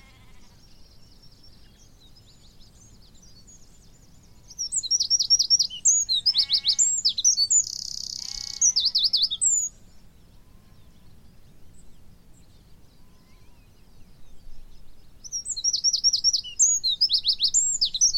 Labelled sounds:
Eurasian Wren (Troglodytes troglodytes)
- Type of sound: song